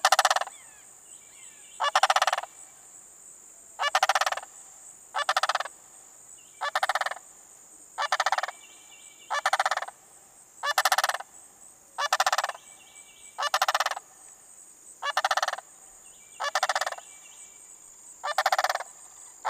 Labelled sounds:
Sandhill Crane (Antigone canadensis)